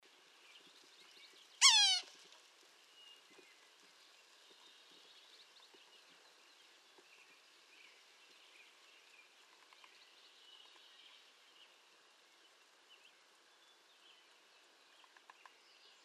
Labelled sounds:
Red-naped Sapsucker (Sphyrapicus nuchalis)
- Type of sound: call
- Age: adult
- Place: Lower Penstemon CG, South Hills, Idaho, United States
- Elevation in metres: 1900
- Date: 2018-06-13 20:17
- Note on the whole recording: probably same individual as recorded yesterday here